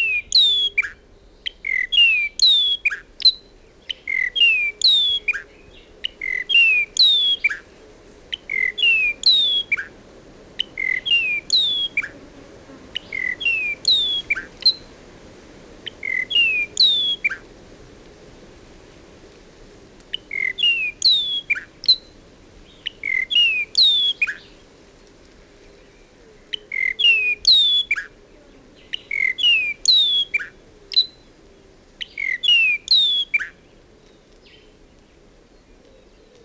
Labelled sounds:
Black Catbird (Melanoptila glabrirostris)
- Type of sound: song